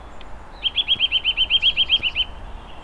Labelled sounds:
Eurasian Nuthatch (Sitta europaea)
- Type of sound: alarm call, call
- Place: Val d'Aran, Lleida, Catalunya, Spain
- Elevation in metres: 950
- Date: 2019-01-01 10:30